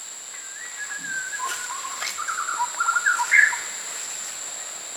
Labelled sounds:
White-crowned Shama (Copsychus stricklandii)
- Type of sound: song
- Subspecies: stricklandii
- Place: Rainforest Discovery Center, Sepilok, Sabah, Borneo, Malaysia
- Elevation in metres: 20
- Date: 2018-02-17 15:30